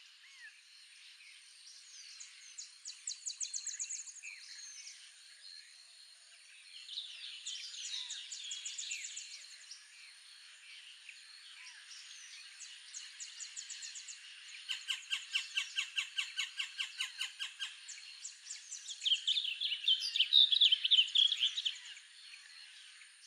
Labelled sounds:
Blue Grosbeak (Passerina caerulea)
- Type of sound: song